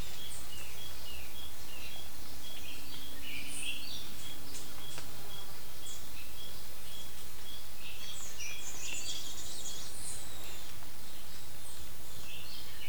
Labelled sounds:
Grey-breasted Wood Wren (Henicorhina leucophrys)
- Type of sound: song